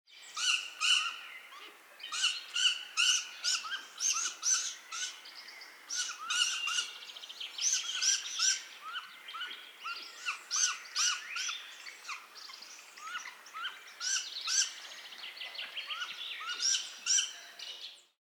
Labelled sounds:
Great Grey Owl (Strix nebulosa)
- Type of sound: begging call, call
- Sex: female, male
- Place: Zales'ye, Pruzhany District, Brest Region, Belarus
- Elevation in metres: 160
- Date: 2019-05-24
- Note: Location not exact. Chicks at nest begging, adult (female?) perched in tree next to nest (also begging?) while other adult (male?) flew on nest (low 'hoot' in beginning of recording?)